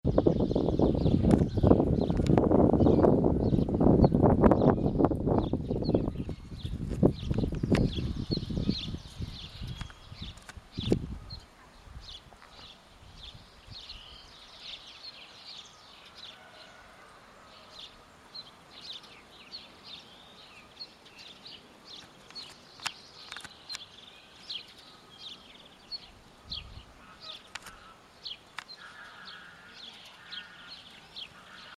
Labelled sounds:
Eurasian Tree Sparrow (Passer montanus)
- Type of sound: song
- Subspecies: montanus
- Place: Toky, Pidvolochys'kyi district, Ternopil's'ka oblast, Ukraine
- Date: 2022-04-07 12:56